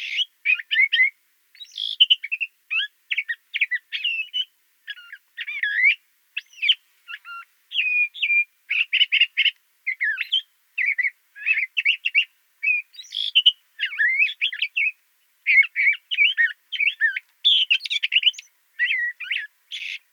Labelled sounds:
LeConte's Thrasher (Toxostoma lecontei)
- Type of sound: song